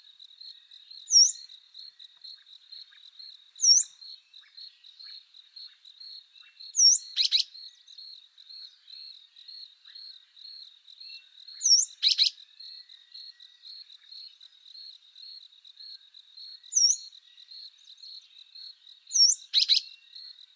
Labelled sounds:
Oaxaca Sparrow (Aimophila notosticta)
- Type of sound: subsong
- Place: San Juan Bautista Guelache, San Juan Bautista Guelache, Oaxaca, Mexico
- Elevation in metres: 2000
- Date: 2021-06-22 06:30